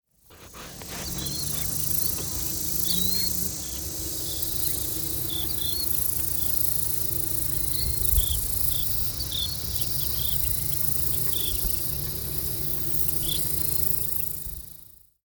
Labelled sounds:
Least Sandpiper (Calidris minutilla)
- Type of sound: call
- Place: Quivera NWR - Wildlife Drive, Stafford Cty, Kansas, United States
- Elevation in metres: 550
- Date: 2023-08-22 10:09